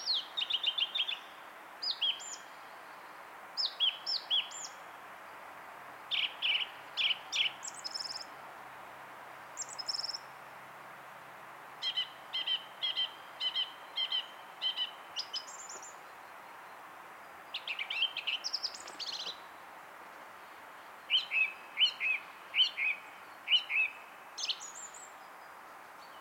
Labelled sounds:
Song Thrush (Turdus philomelos)
- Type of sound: song